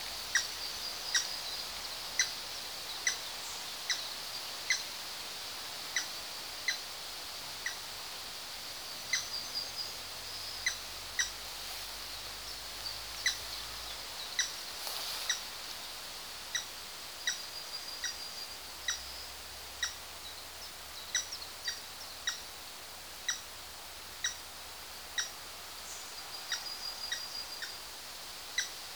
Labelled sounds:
Grey-headed Woodpecker (Picus canus)
- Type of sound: call